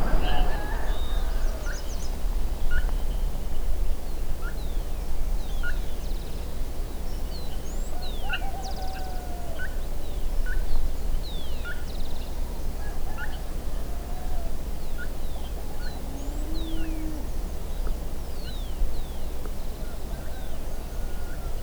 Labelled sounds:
Short-tailed Nighthawk (Lurocalis semitorquatus)
- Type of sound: flight call
- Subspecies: stonei
- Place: Distrito Metropolitano de Quito, Pichincha, Parroquia Nanegalito, Nueva Granada, Hacienda Los Yumbos, Ecuador
- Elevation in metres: 1600
- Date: 2024-01-07 05:43